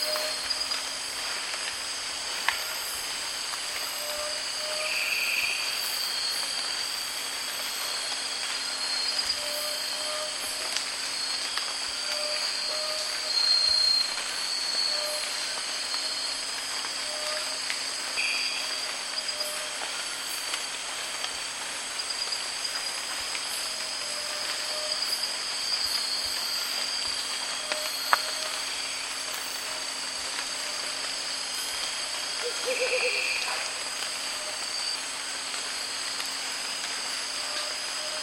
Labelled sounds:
Brown Wood Owl (Strix leptogrammica)
- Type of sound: call